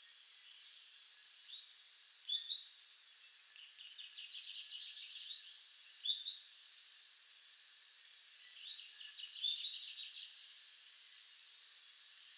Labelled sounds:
Ochre-cheeked Spinetail (Synallaxis scutata)
- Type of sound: dawn song